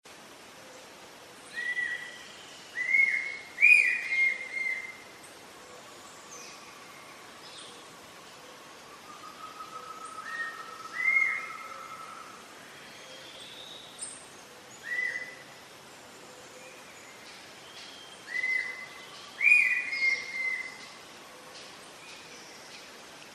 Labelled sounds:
Ochraceous Attila (Attila torridus)
- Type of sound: song
- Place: Hacienda La Clementina, Los Ríos, Ecuador
- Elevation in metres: 60
- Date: 2011-07-06 08:00